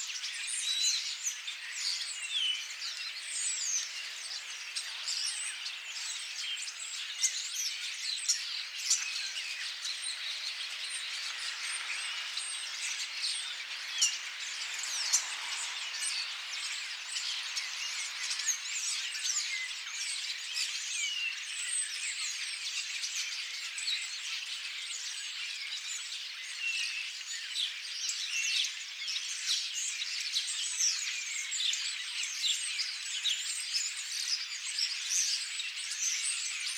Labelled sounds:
Common Starling (Sturnus vulgaris)